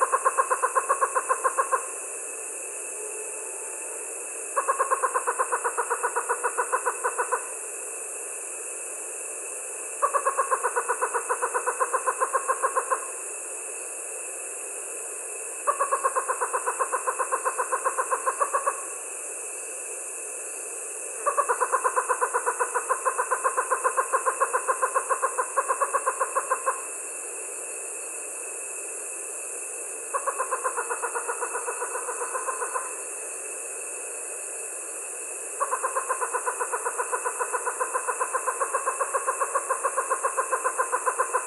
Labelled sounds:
Slaty-tailed Trogon (Trogon massena)